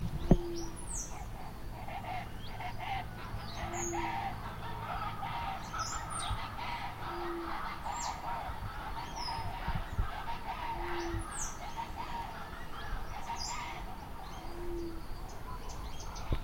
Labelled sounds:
Loja Tyrannulet (Zimmerius flavidifrons)
- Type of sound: call
- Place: Reserva El Tundo, Sozoranga, Loja, Ecuador
- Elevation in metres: 1700
- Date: 2020-02-07 09:45